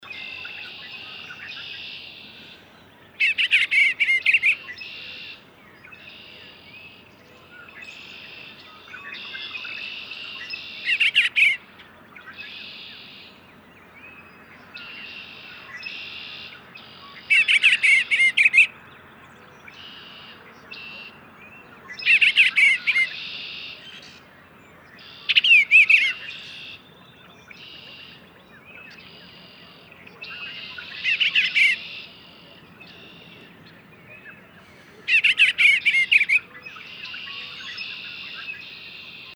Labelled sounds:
Eastern Bluebird (Sialia sialis)
- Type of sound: song
- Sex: male
- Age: adult
- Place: HBHS Hollis, Hillsborough County, New Hampshire, United States
- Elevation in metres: 130
- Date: 2021-03-21 09:00